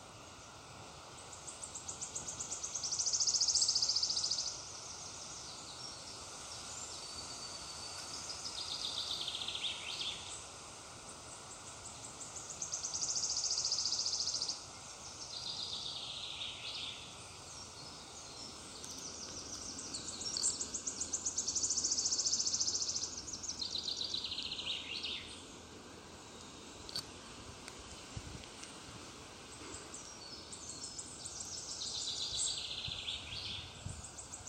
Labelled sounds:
Wood Warbler (Phylloscopus sibilatrix)
- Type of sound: song